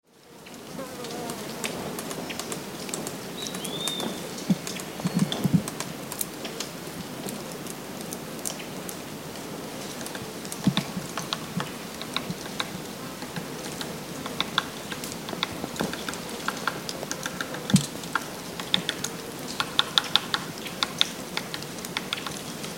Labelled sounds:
Ecuadorian Piculet (Picumnus sclateri)
- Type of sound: drumming
- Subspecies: sclateri
- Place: Reserva Natural La Ceiba (Zapotillo - Loja) Cabeza de Toro, Ecuador
- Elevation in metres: 460
- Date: 2014-09-03 07:00